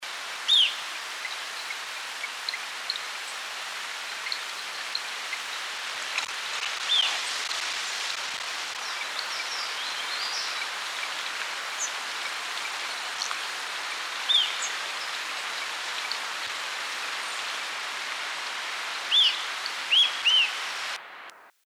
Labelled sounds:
Pale-edged Flycatcher (Myiarchus cephalotes)
- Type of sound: call
- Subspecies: cephalotes
- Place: Finca La Carbonera (canon del rio Toche), Tolima, Colombia
- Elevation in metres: 2800
- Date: 1998-06-12 07:20